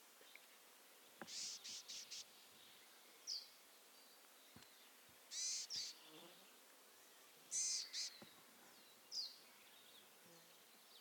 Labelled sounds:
Black-tailed Gnatcatcher (Polioptila melanura)
- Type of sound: begging call, call
- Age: juvenile
- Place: Bill Williams River NWR, Arizona, United States
- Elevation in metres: 150
- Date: 2014-04-21 06:15
- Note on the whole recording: Calls from a family group with at least three fledglings begging